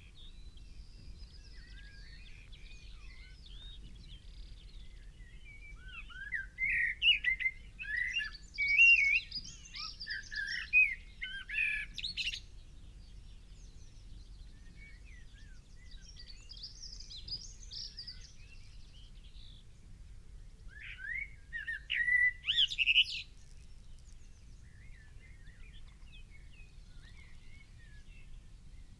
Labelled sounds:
Common Blackbird (Turdus merula)